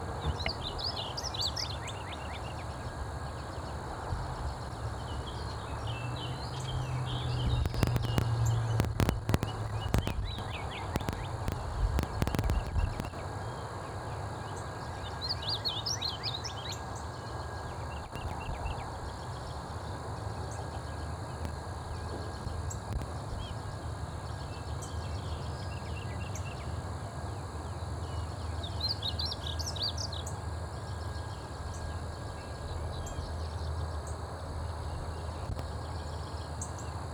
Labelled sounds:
Painted Bunting (Passerina ciris)
- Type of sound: song
- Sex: male
- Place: 6 (near Bossier City), Bossier Parish, Louisiana, United States
- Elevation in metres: 50
- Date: 2015-05-02 08:43
- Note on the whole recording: Green second year male singing from wire near farm- open, agri, tall grass, scattered clumps of Osage orange, other trees